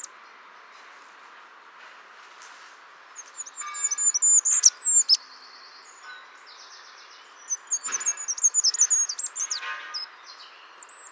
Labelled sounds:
Goldcrest (Regulus regulus)
- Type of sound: song